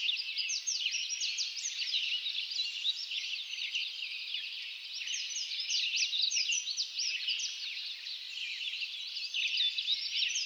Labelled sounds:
Red-faced Warbler (Cardellina rubrifrons)
- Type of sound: dawn song